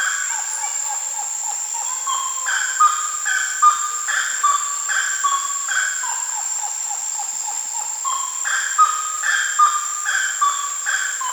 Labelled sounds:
Grey-cowled Wood Rail (Aramides cajaneus)
- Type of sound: song